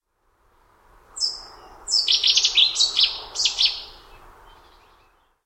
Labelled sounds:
Cetti's Warbler (Cettia cetti)
- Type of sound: song
- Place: Lucciana, Haute-Corse, Corse, France
- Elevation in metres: 0
- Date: 2011-04-01 07:00